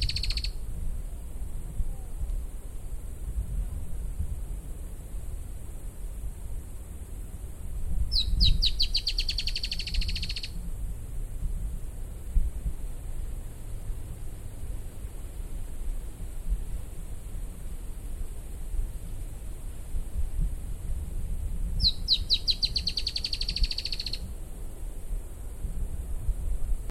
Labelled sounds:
Dusky-tailed Antbird (Drymophila malura)
- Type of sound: song